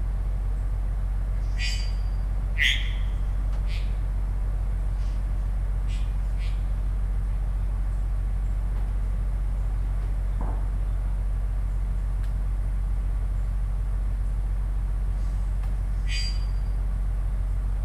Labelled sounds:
Three-wattled Bellbird (Procnias tricarunculatus)
- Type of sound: song